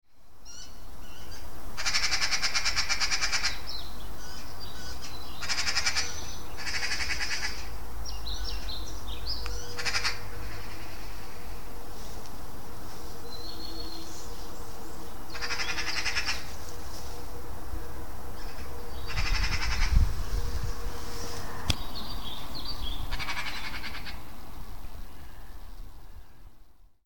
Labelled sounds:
Eurasian Magpie (Pica pica)
- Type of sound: call, song
- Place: Laajakallio, Kirkkonummi, Uusimaa, Finland
- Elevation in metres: 30
- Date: 2014-06-16 06:23